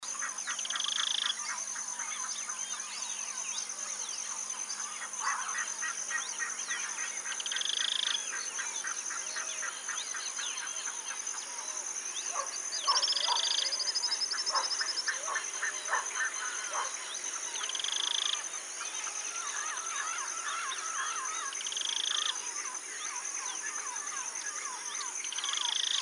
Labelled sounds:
Yellow-chinned Spinetail (Certhiaxis cinnamomeus)
- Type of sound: song
- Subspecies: marabinus
- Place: Finca Campo Alegre, Arauca, Colombia
- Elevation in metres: 120
- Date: 2022-11-07 06:06